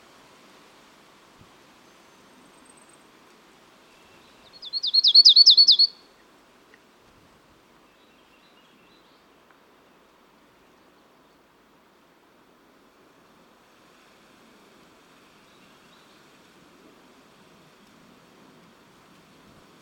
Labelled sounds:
Myrtle Warbler (Setophaga coronata)
- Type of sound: song
- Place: along Turbine Access Road, Dixville, Coos County, New Hampshire, United States
- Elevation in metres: 440
- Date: 2021-06-17 05:00